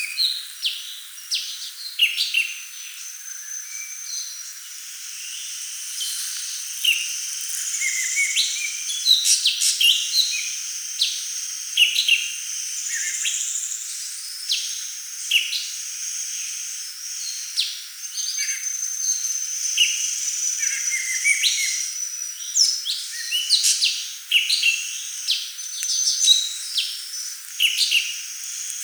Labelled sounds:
Lesser Racket-tailed Drongo (Dicrurus remifer)
- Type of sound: song
- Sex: male
- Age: adult
- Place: Lower Dibang Valley (near 6 K.M. Point), East Division, Arunachal Pradesh, India
- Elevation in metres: 800
- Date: 2024-02-07 16:30